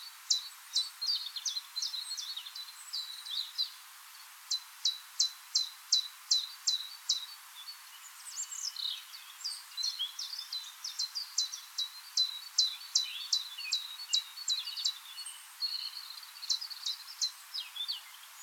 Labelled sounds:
Common Chiffchaff (Phylloscopus collybita)